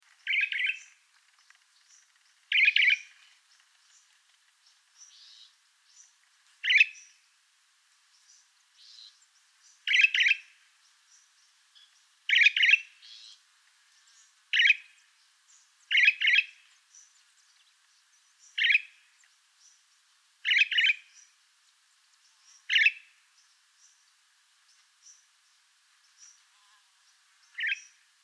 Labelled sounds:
Crissal Thrasher (Toxostoma crissale)
- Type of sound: call
- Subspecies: crissale
- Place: San Bernardino National Wildlife Refuge, Cochise County, Arizona, United States
- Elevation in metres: 1100
- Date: 2020-09-20 11:06
- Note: not seen; from inside a mesquite thicket